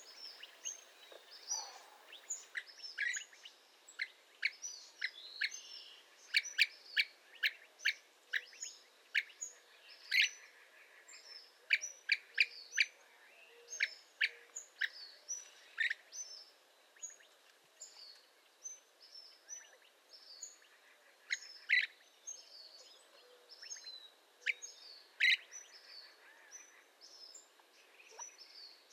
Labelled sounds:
Brown-crested Flycatcher (Myiarchus tyrannulus)